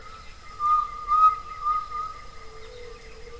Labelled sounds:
Undulated Tinamou (Crypturellus undulatus)
- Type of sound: song
- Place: Pantanal, Pixaim area, Mato Grosso, Brazil
- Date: 2005-07-31 06:00
- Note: ID certainty 100%. (Archiv. tape 378 side B track 13 seq. B)